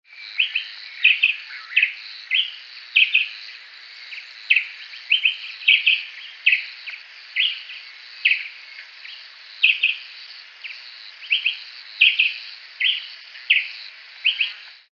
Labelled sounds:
Ruby-crowned Tanager (Tachyphonus coronatus)
- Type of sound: song
- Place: Alrededores de Candelaria, Misiones, Argentina
- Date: 1999-11-17